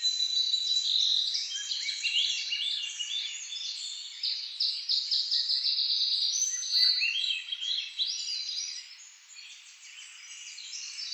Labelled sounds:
Swainson's Thrush (Catharus ustulatus)
- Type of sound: song